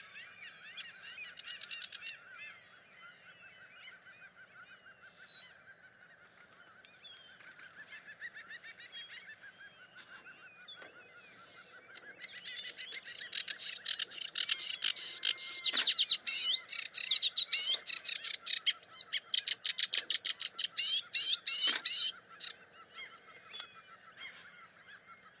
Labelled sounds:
Sedge Warbler (Acrocephalus schoenobaenus)
- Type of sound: song